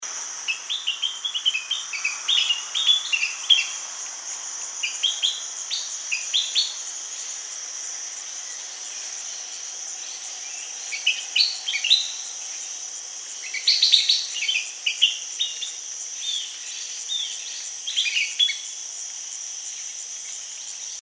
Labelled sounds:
Chestnut-rumped Woodcreeper (Xiphorhynchus pardalotus)
- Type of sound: call
- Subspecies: pardalotus
- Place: Brazil Reserva Biologica da Campina, north of Manaus, Brazil
- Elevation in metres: 70
- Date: 2006-02-03 09:00